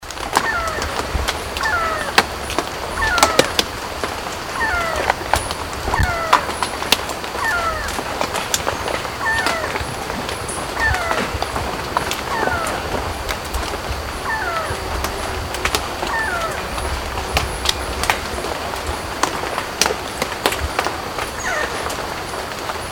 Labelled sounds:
Powerful Woodpecker (Campephilus pollens)
- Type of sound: call
- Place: Paz de las Aves, Pichincha, Ecuador
- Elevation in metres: 1900
- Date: 2010-02-12 07:50